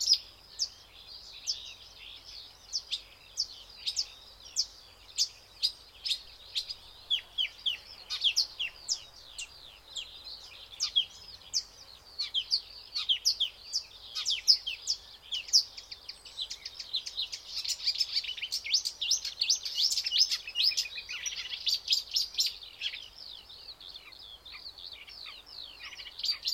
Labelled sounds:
Marsh Warbler (Acrocephalus palustris)
- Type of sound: song